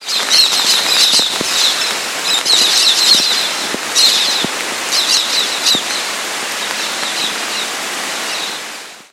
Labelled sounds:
Plain Parakeet (Brotogeris tirica)
- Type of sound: song
- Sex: female, male
- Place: Una, Bahia, Brazil
- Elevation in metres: 70
- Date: 2014-01-28 09:00
- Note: a small flock singing in flying